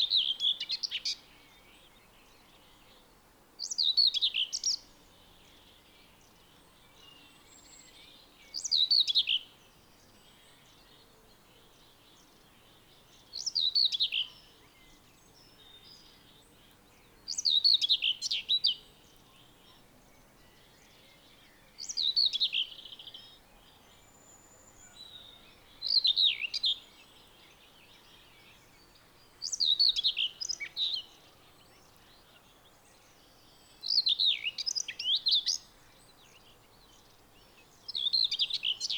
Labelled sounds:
Common Whitethroat (Curruca communis)